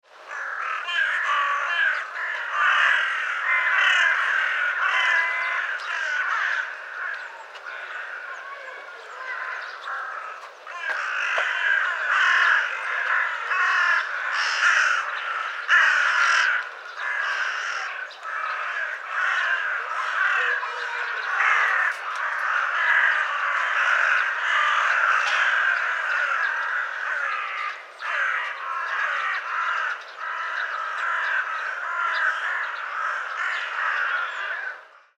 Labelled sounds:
Hooded Crow (Corvus cornix)
- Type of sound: song
- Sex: female, male
- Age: adult
- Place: Warszawa, mazowieckie, Poland
- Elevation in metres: 80
- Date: 2024-01-17 9:00
- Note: Mating flock